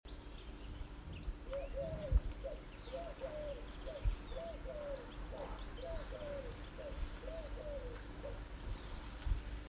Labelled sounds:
Eurasian Collared Dove (Streptopelia decaocto)
- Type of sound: song
- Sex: male
- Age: adult
- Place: Baile nan Granndach, Strath Spè, Na Gaidhealtachd, Scotland, United Kingdom
- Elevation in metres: 220
- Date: 2020-12-05 09:30